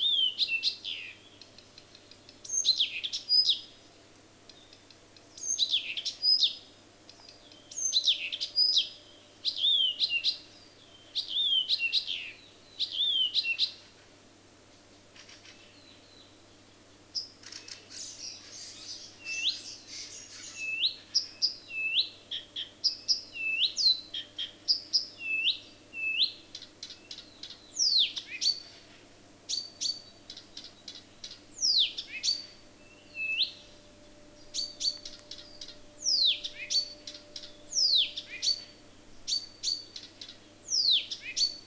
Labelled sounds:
Blyth's Reed Warbler (Acrocephalus dumetorum)